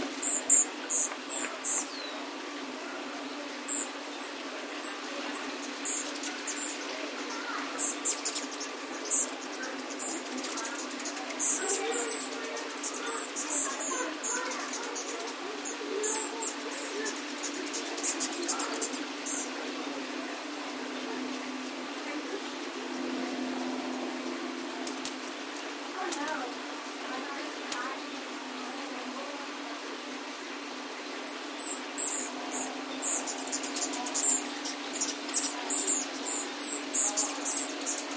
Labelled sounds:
Allen's Hummingbird (Selasphorus sasin)
- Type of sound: call